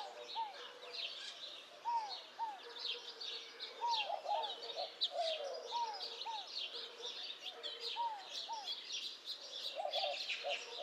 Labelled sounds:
Inca Dove (Columbina inca)